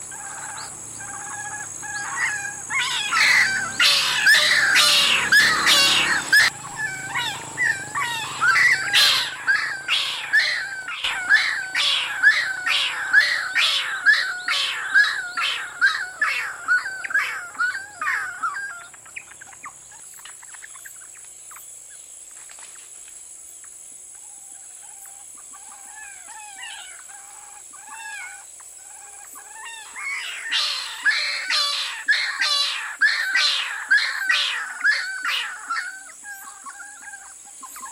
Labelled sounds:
Pale-vented Bush-hen (Amaurornis moluccana)
- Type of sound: call
- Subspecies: moluccana
- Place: Weda, Central Halmahera, North Maluku, Indonesia
- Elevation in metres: 200
- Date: 2013-09-17 17:00